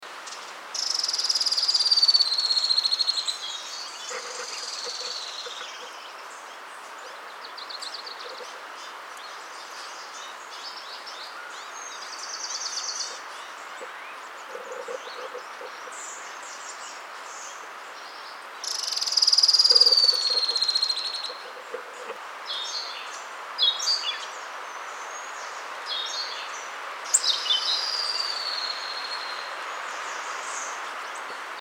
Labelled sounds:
White-striped Woodcreeper (Lepidocolaptes leucogaster)
- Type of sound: song
- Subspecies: leucogaster
- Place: Reserva de la Chara Pinta (Tufted Jay Preserve), Sinaloa, Mexico
- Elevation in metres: 2200
- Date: 2015-04-12 09:57